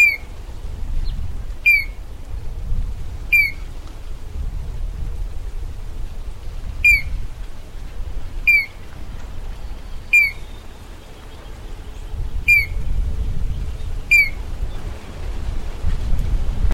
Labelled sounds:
Collared Crescentchest (Melanopareia torquata)
- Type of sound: song